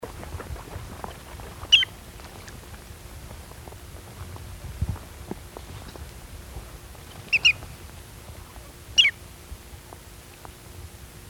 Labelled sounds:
Greater Yellowlegs (Tringa melanoleuca)
- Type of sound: flight call
- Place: Jujuy: Laguna Larga, Argentina
- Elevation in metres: 3880
- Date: 2009-03-20
- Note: Tape ref. B 14-16